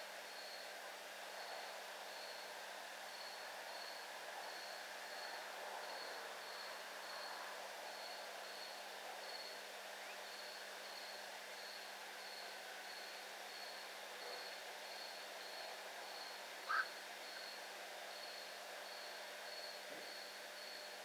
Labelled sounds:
Black-crowned Night Heron (Nycticorax nycticorax)